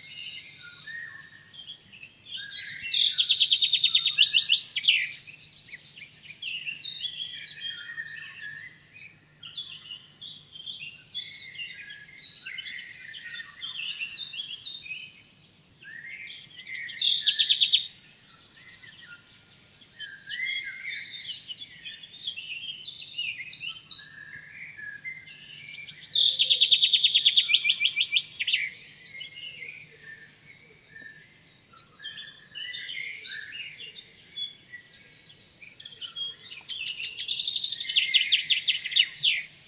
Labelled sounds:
Common Chaffinch (Fringilla coelebs)
- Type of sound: song